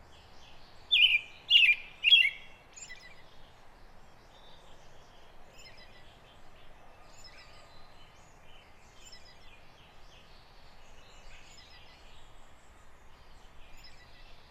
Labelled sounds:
American Robin (Turdus migratorius)
- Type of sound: song